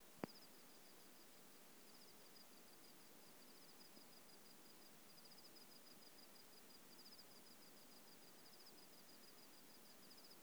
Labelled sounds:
Oceanic field cricket (Teleogryllus oceanicus)
- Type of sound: calling song
- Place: Hawaii, Big Island, Hilo University Camp, United States
- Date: 1993-08-04